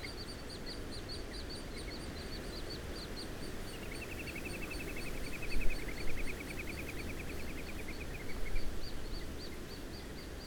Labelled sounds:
Little Grebe (Tachybaptus ruficollis)